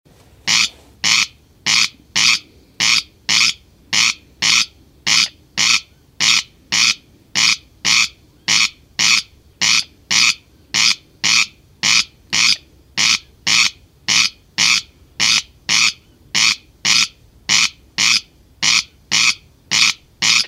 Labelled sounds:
Corn Crake (Crex crex)
- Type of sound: song
- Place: skrosbjerg, Denmark
- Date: 2009-06-29